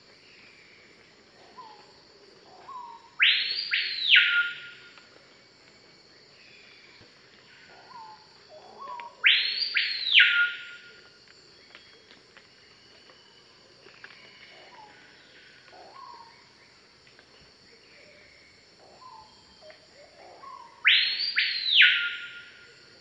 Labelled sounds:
Screaming Piha (Lipaugus vociferans)
- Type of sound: song
- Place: ACTS, Loreto, Peru
- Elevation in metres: 110
- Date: 2015-05-22 08:00